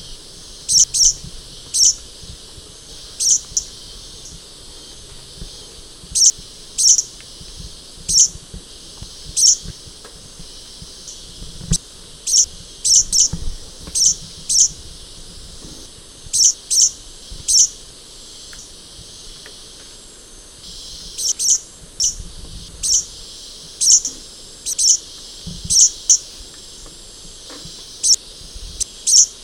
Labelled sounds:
Long-billed Hermit (Phaethornis longirostris)
- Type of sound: song